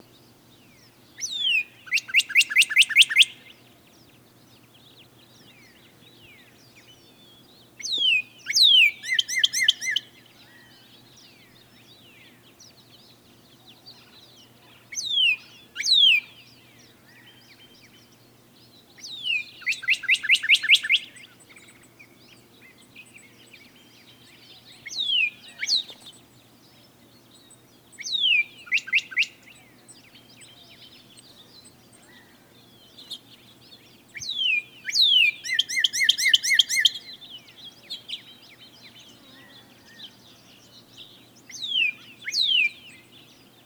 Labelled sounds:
Northern Cardinal (Cardinalis cardinalis)
- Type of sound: song
- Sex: male
- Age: adult
- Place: Finisterra, Pima County, Arizona, United States
- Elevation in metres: 950
- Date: 2024-04-07 08:00
- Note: Trimmed and normalized. Singing from atop a saguaro; recorded from about 3m away